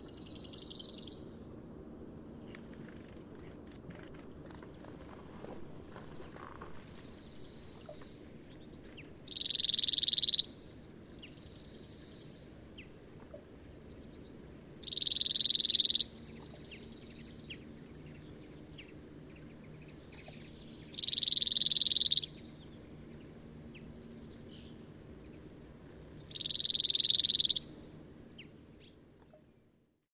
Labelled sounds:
Cirl Bunting (Emberiza cirlus)